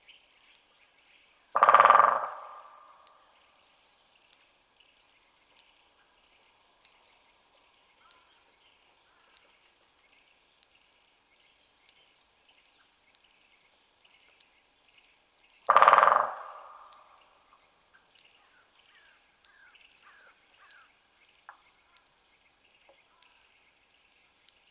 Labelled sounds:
Great Spotted Woodpecker (Dendrocopos major)